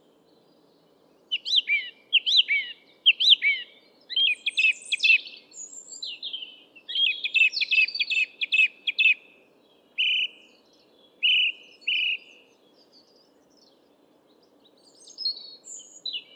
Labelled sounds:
Song Thrush (Turdus philomelos)
- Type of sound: song